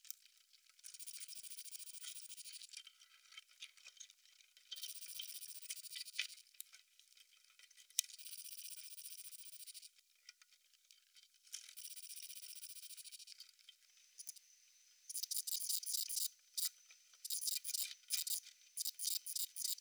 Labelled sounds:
Ligurian Alpine Bush-cricket (Anonconotus ligustinus)
- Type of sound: courtship song
- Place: Arrondissement de Nice (near Tende), Alpes-Maritimes, Provence-Alpes-Côte d'Azur, France
- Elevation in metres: 1700
- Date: 2023-08-23 08:00